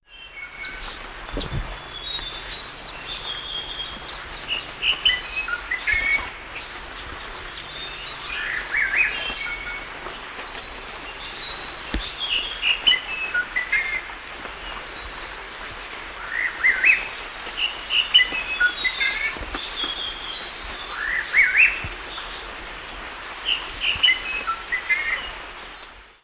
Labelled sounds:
Lesser Racket-tailed Drongo (Dicrurus remifer)
- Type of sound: call, song
- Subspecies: peracensis
- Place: Bukit Fraser, Raub, Pahang, Malaysia
- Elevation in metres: 1300
- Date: 2014-12-23 13:30